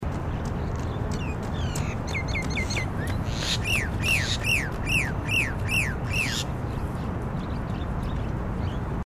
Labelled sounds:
Crested Myna (Acridotheres cristatellus)
- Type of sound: call
- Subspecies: formosanus
- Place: Datong District (near Taipei), Taipei City, Taiwan
- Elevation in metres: 0
- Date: 2014-12-24 07:51